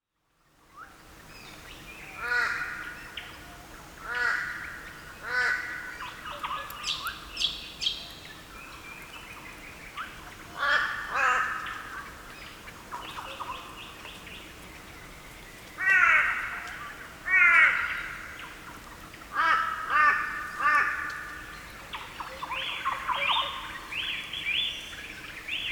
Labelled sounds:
Torresian Crow (Corvus orru)
- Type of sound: call
- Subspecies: cecilae
- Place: Mango Lagoon, Oyala-Thumotang NP, Queensland, Australia
- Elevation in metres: 80
- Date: 2018-08-30 08:30
- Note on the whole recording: Variety of different calls